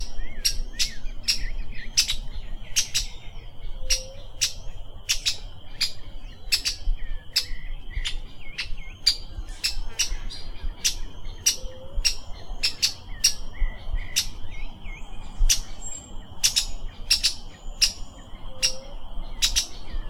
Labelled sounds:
Straight-billed Woodcreeper (Dendroplex picus)
- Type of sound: alarm call
- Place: Route de Guatemala (Kourou), French Guiana
- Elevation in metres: 10
- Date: 2013-10-17 07:30
- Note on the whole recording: Alarm call, couple present, forest on white sand and clearings